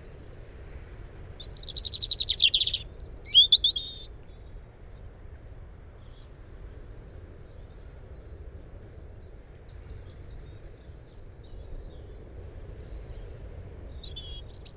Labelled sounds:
European Robin (Erithacus rubecula)
- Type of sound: song